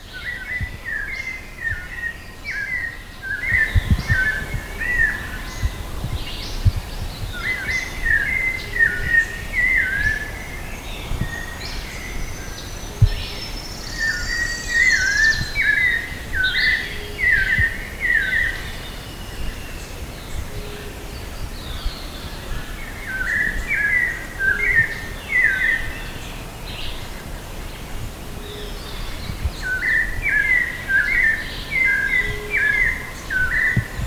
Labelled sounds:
White-necked Thrush (Turdus albicollis)
- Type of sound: song
- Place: PP Urugua-i, Misiones, Argentina
- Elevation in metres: 320
- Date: 2018-12-03 06:30